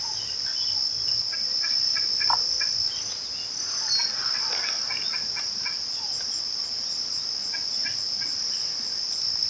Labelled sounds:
Henna-capped Foliage-gleaner (Clibanornis rectirostris)
- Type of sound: call, song
- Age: adult
- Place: Taquaral de Goiás, Taquaral de Goiás, Goiás, Brazil
- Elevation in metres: 750
- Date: 2022-03-03 7:56